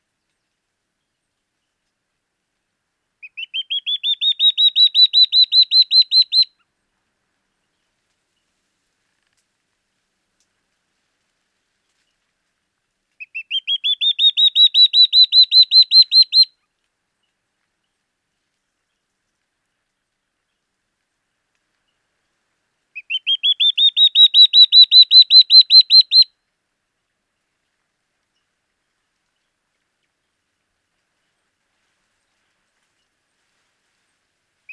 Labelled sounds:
Crescent-faced Antpitta (Grallaricula lineifrons)
- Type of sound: song